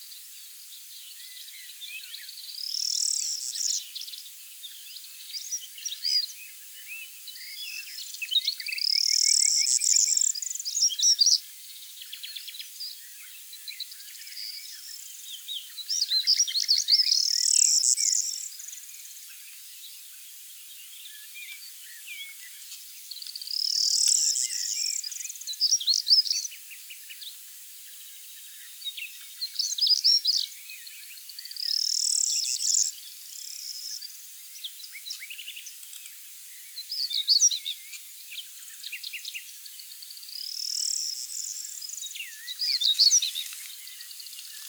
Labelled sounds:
European Stonechat (Saxicola rubicola)
- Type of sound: song